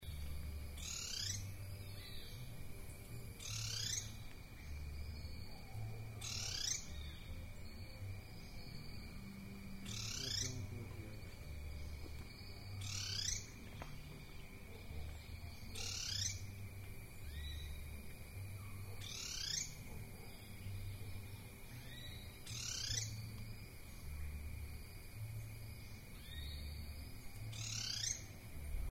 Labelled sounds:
Speckle-breasted Wren (Pheugopedius sclateri)
- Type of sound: call
- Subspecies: columbianus
- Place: Laguna de Pedro Palo, Cundinamarca, Colombia
- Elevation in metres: 2000
- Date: 2012-03-17 10:00